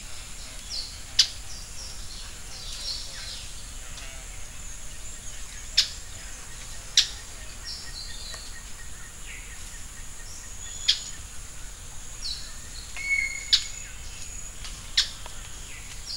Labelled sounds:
Yellow-chinned Spinetail (Certhiaxis cinnamomeus)